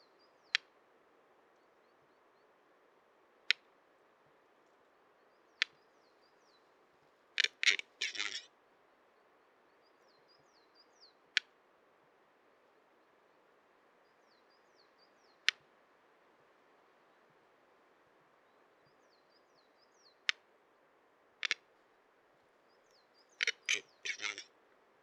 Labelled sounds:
Western Capercaillie (Tetrao urogallus)
- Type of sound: song